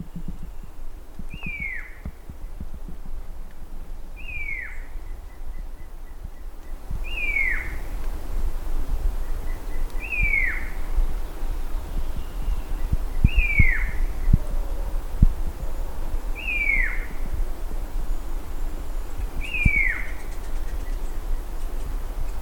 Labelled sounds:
Ocellated Tapaculo (Acropternis orthonyx)
- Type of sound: song
- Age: adult
- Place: La Calera, Cundinamarca, Colombia
- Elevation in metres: 3000
- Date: 2014-11-15 09:00